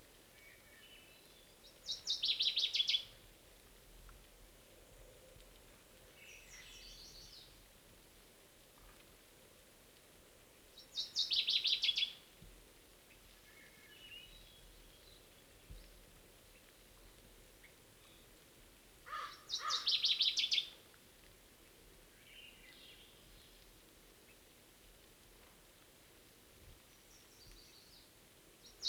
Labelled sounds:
Northern Waterthrush (Parkesia noveboracensis)
- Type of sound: song
- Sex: male
- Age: adult
- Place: Peace River E (near Moberly Lake), Peace River, British Columbia, Canada
- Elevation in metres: 700
- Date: 1986-07-06 09:00